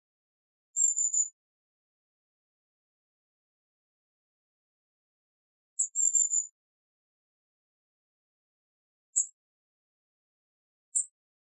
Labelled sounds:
Long-tailed Tit (Aegithalos caudatus)
- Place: Rungis, Val-de-Marne, Île-de-France, France
- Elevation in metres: 80
- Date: 2021-05-04 18:00
- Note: Probably Aegithalos caudatus but i need confirmation as their calls where simple and presented little variation. The individuals were eating small flying insects after a rainfall during the few minutes of direct sunlight at the time. Frequency range: 6,4-9,6 kHz. Habitat: School recreation area. Position: branches of Aesculus hippocastanum, 3 m above ground